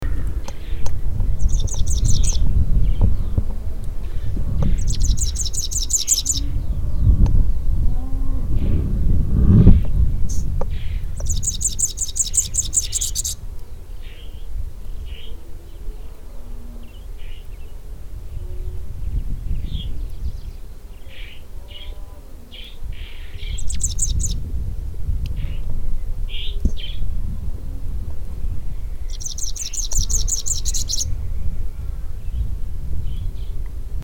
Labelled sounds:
Greater Yellow Finch (Sicalis auriventris)
- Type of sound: song
- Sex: male
- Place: Cerro Curamalal (Serranías de Ventania), Pdo. Saavedra, Pcia. Buenos Aires, Argentina
- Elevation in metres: 956
- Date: 2015-11-30 10:00
- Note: Sicalis holmbergi: Ind 3 BLL483-06 rpb. Lopez-Lanus (2017) A new species of Yellow-Finch (Thraupidae: Sicalis) from